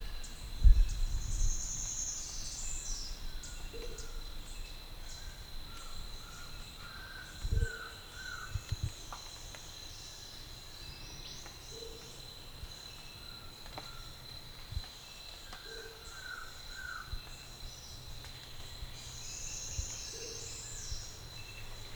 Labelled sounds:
Tropical Parula (Setophaga pitiayumi)
- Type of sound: call, dawn song
- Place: Parque Regional Barbas-Bremen, Filandia, Quindio. Sector Bremen-La Popa, Colombia
- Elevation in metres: 1800
- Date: 2007-11-12 06:00
- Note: Ref: OHM005B 0843Low Montane Forest. 25m distace to Mic. Natural Vocalization